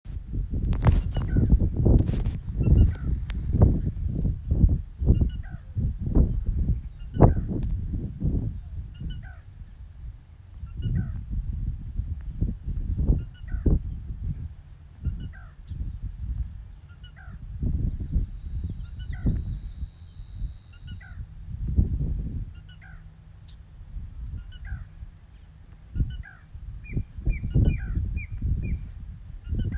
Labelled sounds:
Black Rail (Laterallus jamaicensis)
- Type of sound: song
- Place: Freeport, Brazoria County, Texas, United States
- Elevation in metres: 0
- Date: 2020-06-06 15:00
- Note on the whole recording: Raw recording; salt marsh with a mix of salicornia, borrichia and spartina